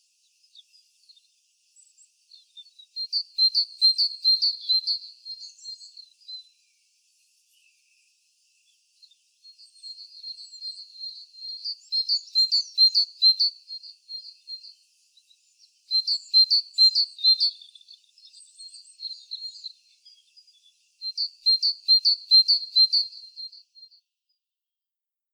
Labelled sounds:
Great Tit (Parus major)
- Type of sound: song